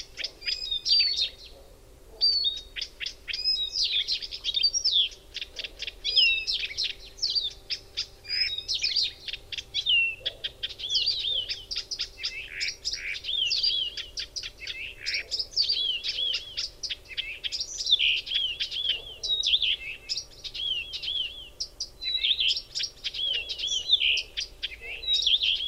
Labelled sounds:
Blyth's Reed Warbler (Acrocephalus dumetorum)